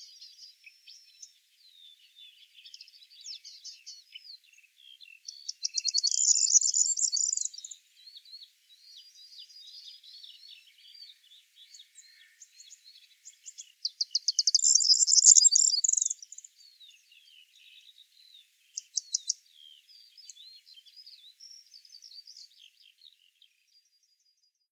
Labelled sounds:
Corn Bunting (Emberiza calandra)
- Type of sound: song